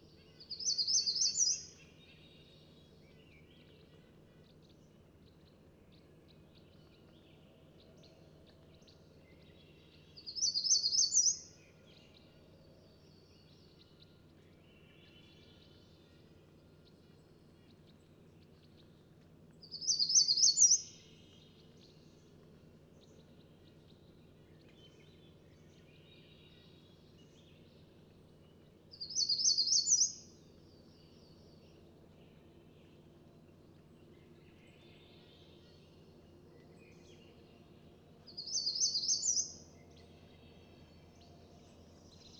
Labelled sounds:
Magnolia Warbler (Setophaga magnolia)
- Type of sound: song